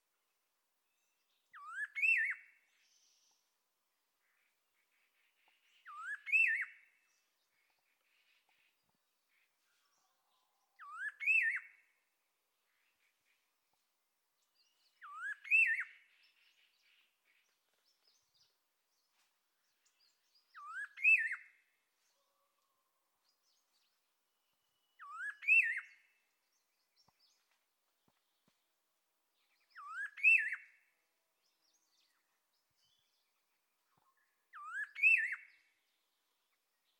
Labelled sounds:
Silver-eared Laughingthrush (Trochalopteron melanostigma)
- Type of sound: song
- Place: Doi Lang, near Upper Army Checkpoint, Thailand
- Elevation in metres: 2000
- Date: 2020-01-29 08:30